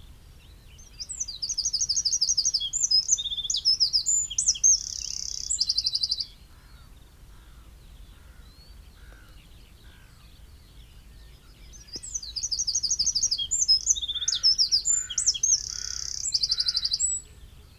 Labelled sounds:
Eurasian Wren (Troglodytes troglodytes)
- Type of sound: song